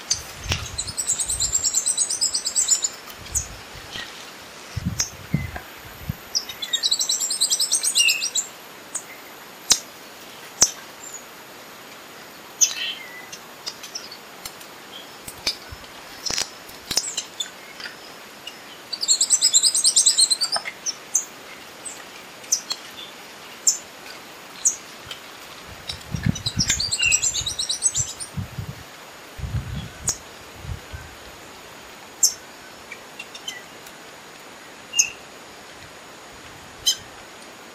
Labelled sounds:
Guira Tanager (Hemithraupis guira)
- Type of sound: song
- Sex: male
- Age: adult
- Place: Santa Rita do Novo Destino, Goiás, Chácara Jayrson, Brazil
- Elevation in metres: 500
- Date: 2021-09-10 11:09